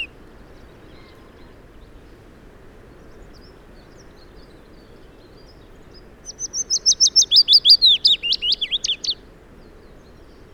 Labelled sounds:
Willow Warbler (Phylloscopus trochilus)
- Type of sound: song